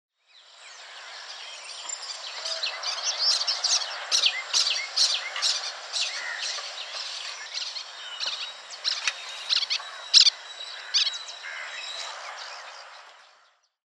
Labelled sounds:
Pied Kingfisher (Ceryle rudis)
- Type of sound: call
- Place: Ranganathittu Bird Sanctuary, Mysore, Mandya County, Karnataka, India
- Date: 2017-04-19 17:30